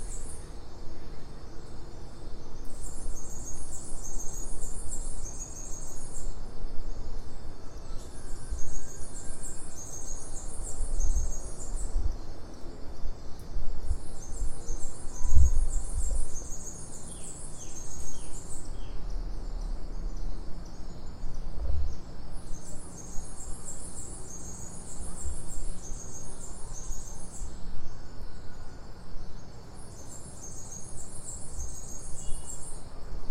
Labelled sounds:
Bananaquit (Coereba flaveola)
- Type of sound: song